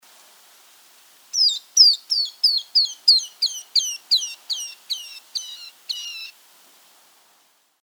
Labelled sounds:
Cipo Canastero (Asthenes luizae)
- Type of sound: call
- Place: Parque Nacional da Serra do Cipó, Minas Gerais State, Brazil
- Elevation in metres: 1200
- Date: 2002-10-29 05:56
- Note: Campo rupestre. Two birds present. After playback of a pre-recorded tape